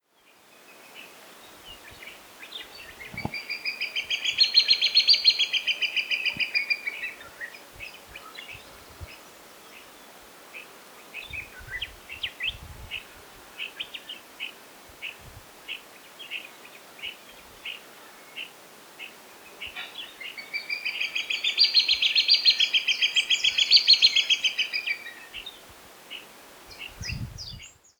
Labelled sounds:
Crowned Hornbill (Lophoceros alboterminatus)
- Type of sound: call
- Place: Tembe Elephant Park, South Africa
- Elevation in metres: 80
- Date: 2018-09-27 09:52
- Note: Bird calling in car park at Tembe Lodge. Amplification Peak -3.0dB, Noise Reduction 12dB, High Pass Filter 300hz 12dB